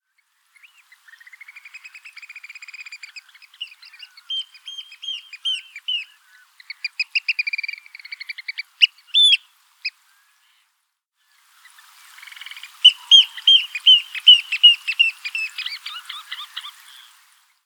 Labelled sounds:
Eurasian Oystercatcher (Haematopus ostralegus)
- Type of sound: call
- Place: Helmsand, Elpersbuettel, Dithmarschen, Germany
- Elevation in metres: 0
- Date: 2011-09-11